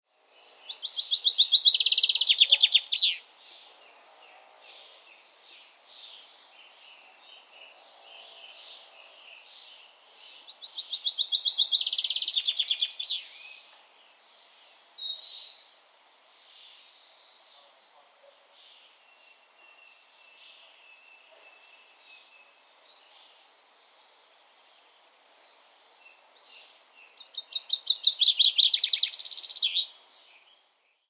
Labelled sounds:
Common Chaffinch (Fringilla coelebs)
- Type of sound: song
- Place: Ribeiras do Sarela, Vista Alegre, Santiago, Galicia, Spain
- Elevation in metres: 240
- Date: 2022-05-07 11:00